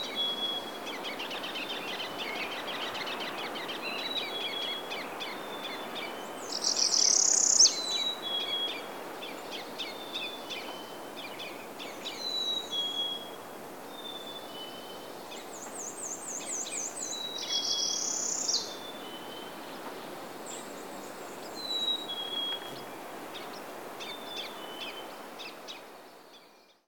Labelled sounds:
Northern Parula (Setophaga americana)
- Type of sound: song